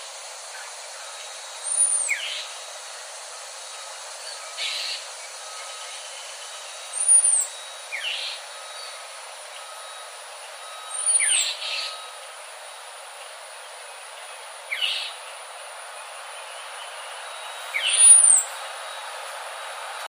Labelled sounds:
American Robin (Turdus migratorius)
- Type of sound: call
- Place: Dover, Kent County, Delaware, United States
- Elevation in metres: 10
- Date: 2016-07-21 13:00
- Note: Bird giving high-pitched call note in small tree, probably less than 10 feet off the ground. Filtered and amplified